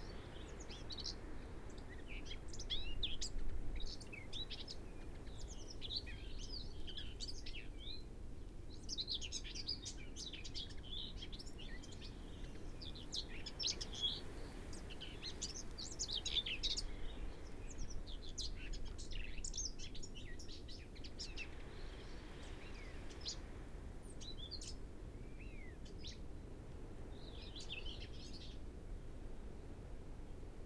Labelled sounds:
Common Whitethroat (Curruca communis)